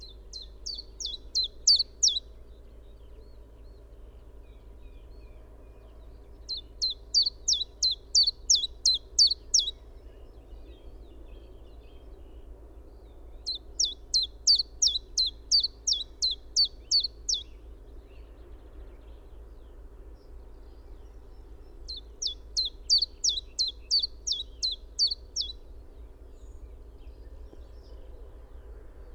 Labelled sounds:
Common Chiffchaff (Phylloscopus collybita)
- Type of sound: song
- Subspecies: collybita
- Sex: male
- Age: adult
- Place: Ryedale District (near West Lutton), North Yorkshire, England, United Kingdom
- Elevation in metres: 80
- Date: 2023-04-14 06:49